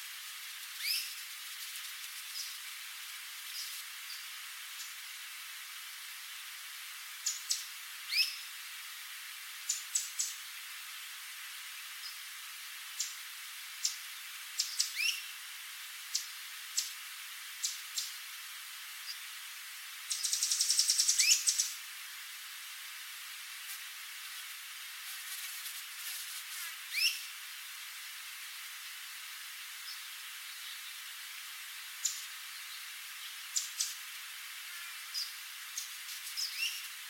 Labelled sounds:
Nutting's Flycatcher (Myiarchus nuttingi)
- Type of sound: call